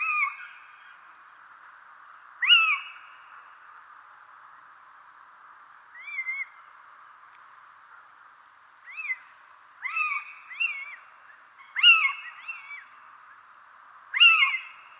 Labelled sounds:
Little Owl (Athene noctua)
- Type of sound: song